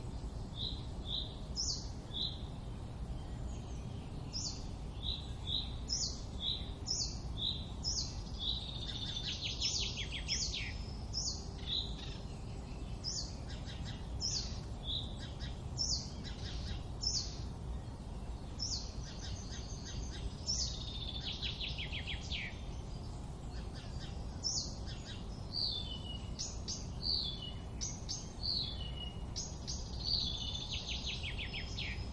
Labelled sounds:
Blyth's Reed Warbler (Acrocephalus dumetorum)
- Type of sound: imitation, song, mimicry/imitation
- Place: Region Hannover (near Langenhagen), Niedersachsen, Germany
- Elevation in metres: 50
- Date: 2021-06-24 05:42